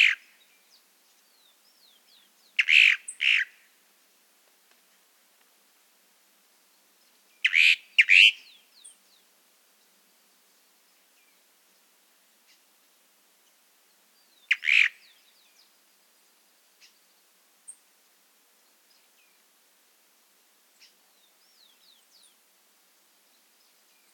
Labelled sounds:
Chalk-browed Mockingbird (Mimus saturninus)
- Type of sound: song